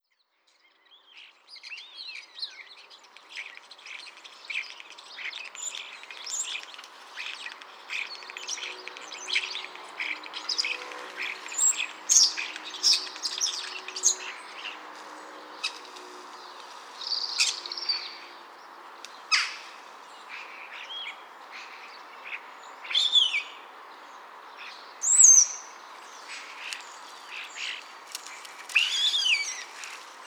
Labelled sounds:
Common Starling (Sturnus vulgaris)
- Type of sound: call, song
- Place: Great Britain (near Saint Mellons), Cardiff, Wales, United Kingdom
- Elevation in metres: 10
- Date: 2023-11-11 07:45
- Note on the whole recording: 2 or 3 birds giving a mixture of songs and calls, mixed in with other sounds. High pass filter 2000Hz to -12db applied